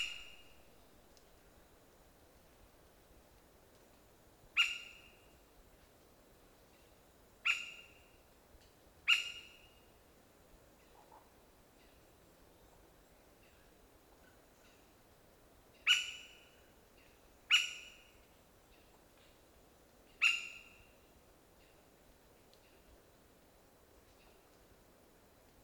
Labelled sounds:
Laced Woodpecker (Picus vittatus)
- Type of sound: call
- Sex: female
- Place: Cát Tiên National Park, Vietnam
- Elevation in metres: 140
- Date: 2015-11-26 11:00
- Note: Recording not edited. Secondary mixed semi-evergreen rainforest with bamboo stands